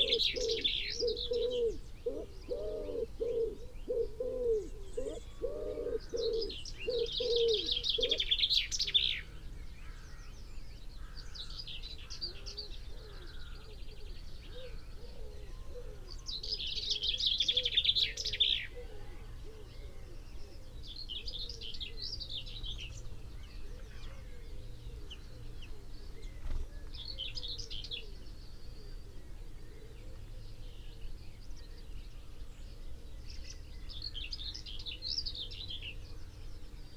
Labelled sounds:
Common Whitethroat (Curruca communis)
- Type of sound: song